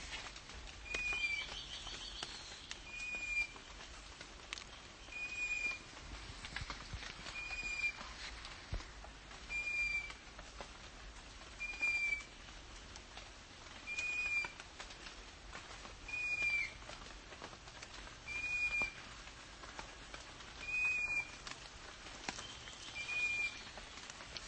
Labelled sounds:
Rufous-crowned Antpitta (Pittasoma rufopileatum)
- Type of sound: song